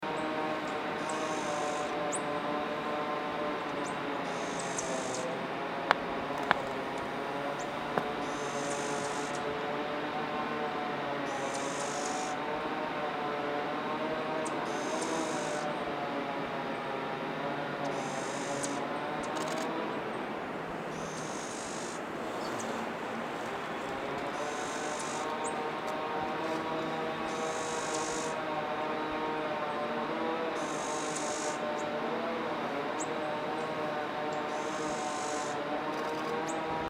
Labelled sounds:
Flame-throated Warbler (Oreothlypis gutturalis)
- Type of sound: song
- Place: Copey District, Dota, San José, Costa Rica
- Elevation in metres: 2600
- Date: 2019-07-25 08:00